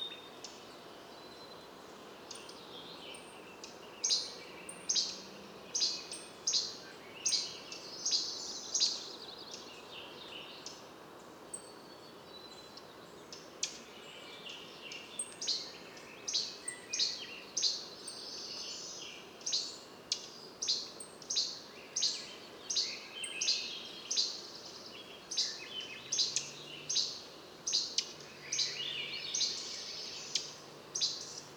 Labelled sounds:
Least Flycatcher (Empidonax minimus)
- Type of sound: call